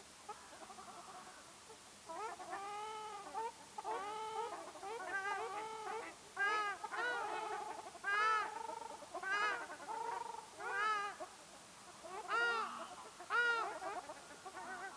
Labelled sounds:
Ruddy Shelduck (Tadorna ferruginea)
- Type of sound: call